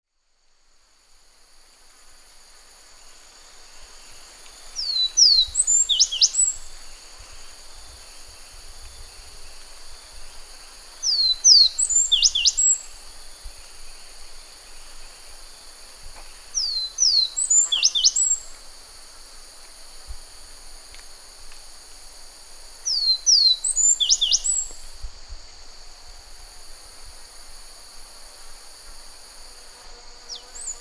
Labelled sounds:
Elegant Tit (Pardaliparus elegans)
- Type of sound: song
- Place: Hamut, Baliuag, Sierra Madre Mountains, Luzon, Philippines
- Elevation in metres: 800